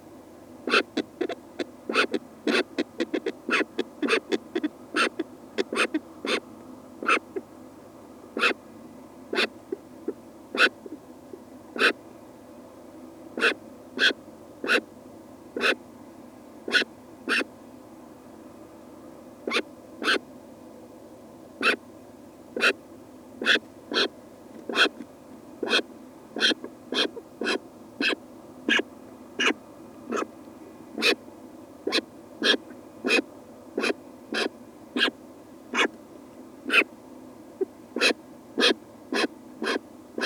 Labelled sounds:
Snow Petrel (Pagodroma nivea)
- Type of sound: call